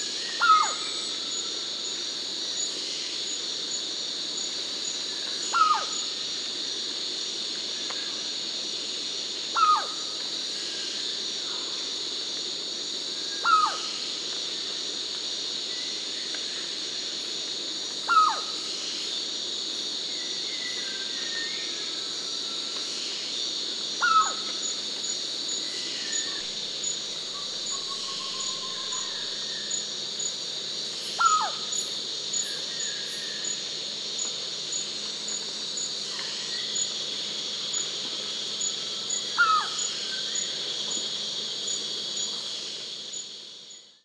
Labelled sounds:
Bornean Banded Pitta (Hydrornis schwaneri)
- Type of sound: song